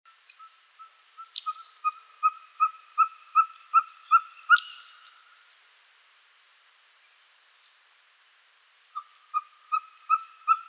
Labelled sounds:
Ferruginous Pygmy Owl (Glaucidium brasilianum)
- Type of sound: song
- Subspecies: ridgwayi
- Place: near Arriaga, Chiapas, Mexico
- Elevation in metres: 100
- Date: 2015-03-30 14:46
- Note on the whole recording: response to playback, third recording of this individual; two birds vocalizing; heavily filtered for wind; interval shortened at 1:31